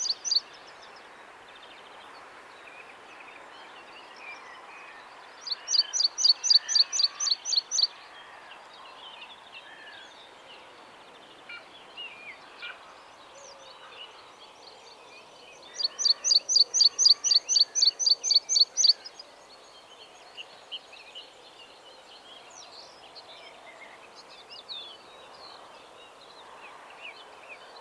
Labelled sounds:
Meadow Pipit (Anthus pratensis)
- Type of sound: song